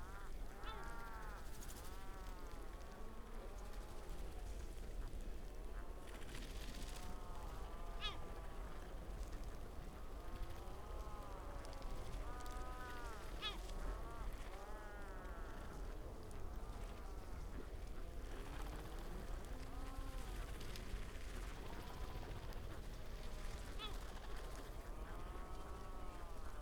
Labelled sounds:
Atlantic Puffin (Fratercula arctica)
- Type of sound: call